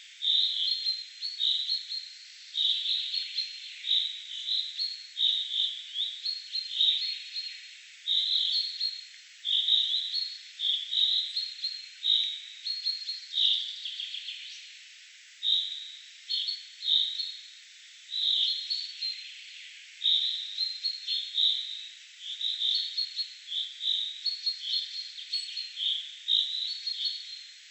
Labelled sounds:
Common Chaffinch (Fringilla coelebs)